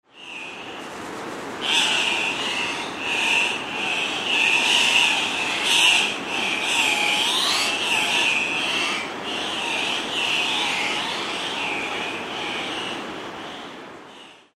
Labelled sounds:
Andean Cock-of-the-rock (Rupicola peruvianus)
- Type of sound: display. cortejo
- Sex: male
- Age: adult
- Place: Belén de Umbría, Risaralda, Colombia
- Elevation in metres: 2000
- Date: 2020-12-14 16:30